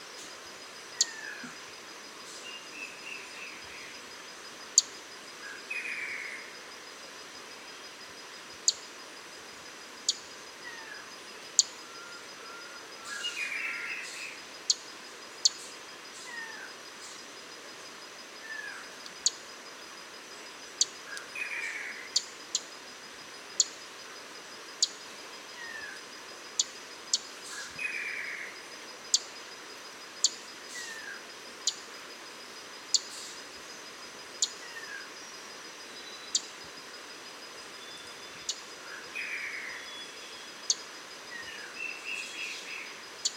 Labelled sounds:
Canada Warbler (Cardellina canadensis)
- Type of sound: call
- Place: Waqanki Lodge, Peru
- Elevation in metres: 1000
- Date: 2022-11-12 07:30